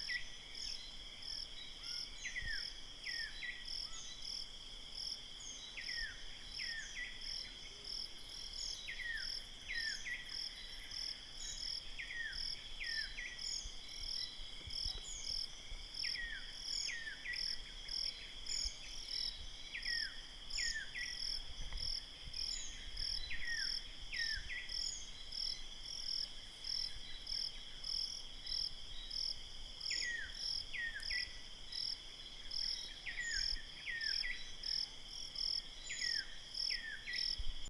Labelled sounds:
African Emerald Cuckoo (Chrysococcyx cupreus)
- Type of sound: song